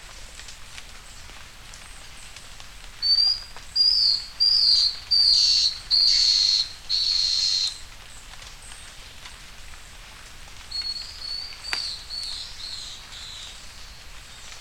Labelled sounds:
Scaled Antbird (Drymophila squamata)
- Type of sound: song
- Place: Ubatuba - Folha Seca road, Sao Paulo, Brazil
- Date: 2004-07-23 07:45
- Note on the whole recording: ID certainty 100%. (Archiv. tape 321 side B track 24 seq. A)